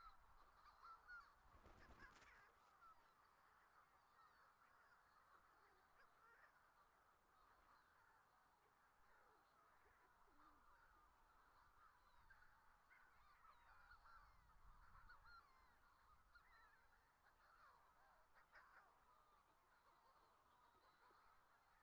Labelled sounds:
Manx Shearwater (Puffinus puffinus)